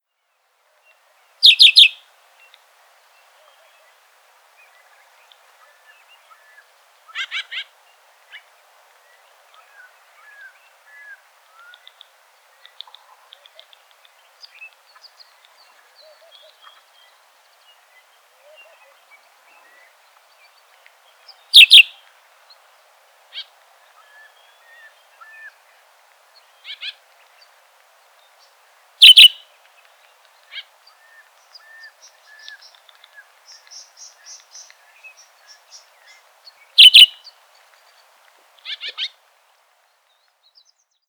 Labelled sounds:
Yellow-throated Bush Sparrow (Gymnoris superciliaris)
- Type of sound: call
- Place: Klerksdorp, Southern DC, North West, South Africa
- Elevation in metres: 1500
- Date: 2019-09-07 08:30
- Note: Bird calling amongst thorn trees